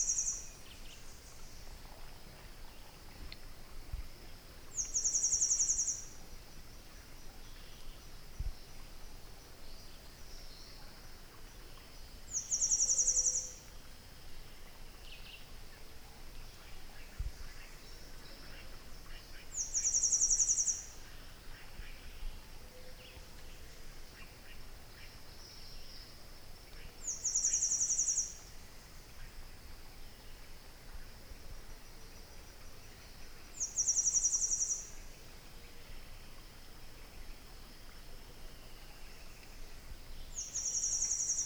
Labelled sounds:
Temminck's Seedeater (Sporophila falcirostris)
- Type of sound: song